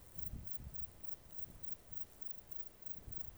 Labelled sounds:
Bog Bush-cricket (Metrioptera brachyptera)
- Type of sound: calling song
- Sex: male
- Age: adult
- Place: Rheden, Rheder en Worthrhederheide, Netherlands
- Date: 2016-08-07